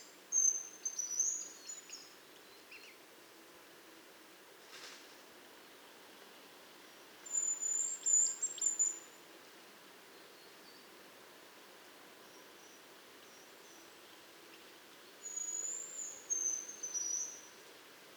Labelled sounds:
Hazel Grouse (Tetrastes bonasia)